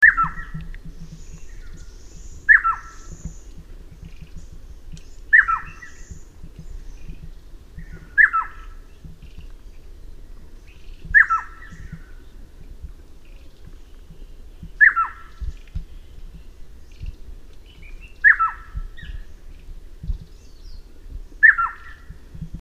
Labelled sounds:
Spot-breasted Scimitar Babbler (Erythrogenys mcclellandi)
- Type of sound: song
- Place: Ghosu Bird Sanctuary, Nagaland, India
- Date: 2005-12-28